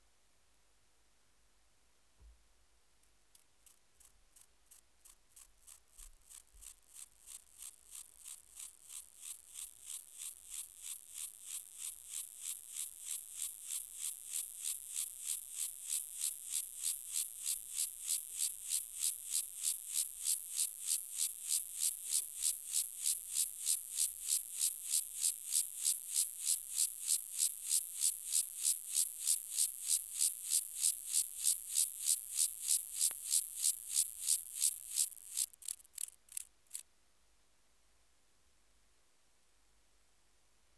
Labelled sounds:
Gomphocerus sibiricus
- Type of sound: calling song
- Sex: male
- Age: adult
- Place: M.Rotondo, Scanno, Abruzzi, Italy
- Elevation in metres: 1800
- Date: 1995-07-21 22:30
- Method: studio recording
- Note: mic att., alleen roepzang, 27°C, setting:3, social: mf